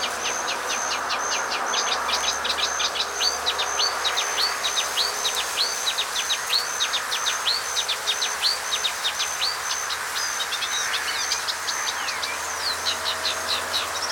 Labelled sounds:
African Reed Warbler (Acrocephalus baeticatus)
- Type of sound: song